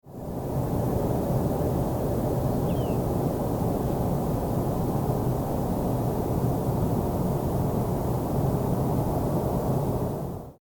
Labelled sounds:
European Golden Plover (Pluvialis apricaria)
- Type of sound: nocturnal flight call
- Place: Pihlajamäki, Helsinki, Uusimaa, Finland
- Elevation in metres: 40
- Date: 2020-04-28 01:53